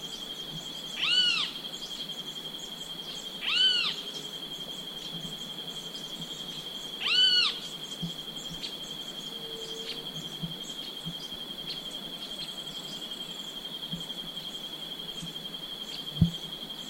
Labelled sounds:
Great Kiskadee (Pitangus sulphuratus)